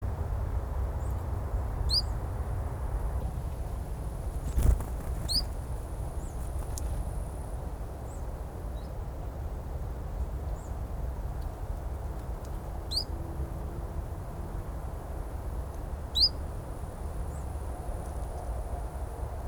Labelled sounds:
Common Chiffchaff (Phylloscopus collybita)
- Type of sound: call
- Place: Cheboksary, gorod Cheboksary, Республика Чувашская - Чувашия, Russian Federation
- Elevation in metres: 190
- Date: 2013-09-03 14:30